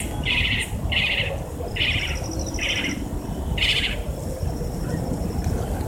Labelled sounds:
Spotted Owlet (Athene brama)
- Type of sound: call, song
- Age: adult
- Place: Thailavaram, Kanchipuram, Tamil Nadu, India
- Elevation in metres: 50
- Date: 2017-10-17 17:30